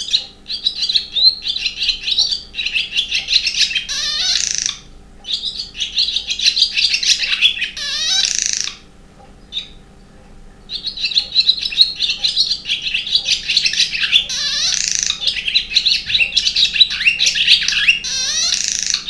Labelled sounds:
Barn Swallow (Hirundo rustica)